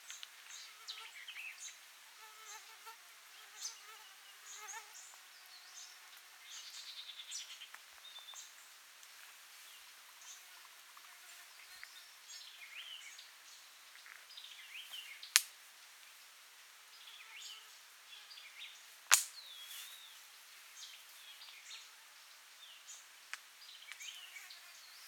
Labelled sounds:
White-eyed Vireo (Vireo griseus)